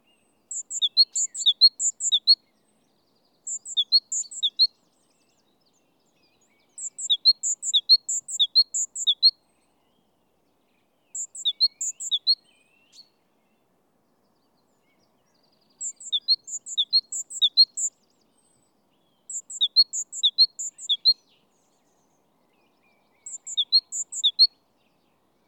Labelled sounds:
Great Tit (Parus major)
- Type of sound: song
- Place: Askö, Västerås, Sweden
- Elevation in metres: 10
- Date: 2015-04-04 07:54
- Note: Song from a bird perched in a low tree in the pasture